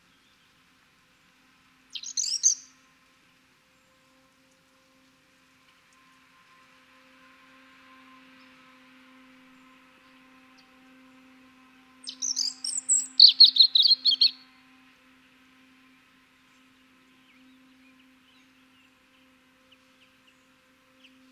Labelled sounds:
European Robin (Erithacus rubecula)